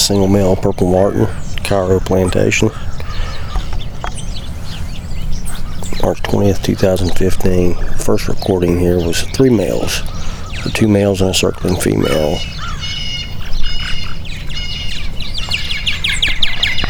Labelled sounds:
Purple Martin (Progne subis)